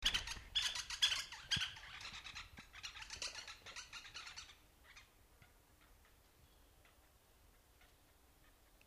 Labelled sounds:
White-backed Woodpecker (Dendrocopos leucotos)
- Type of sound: call
- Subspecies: leucotos
- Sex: female, male
- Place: Bukk Hills, Hungary
- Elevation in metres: 300
- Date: 2014-03-30 13:00
- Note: a territorial pair in old mixed woodland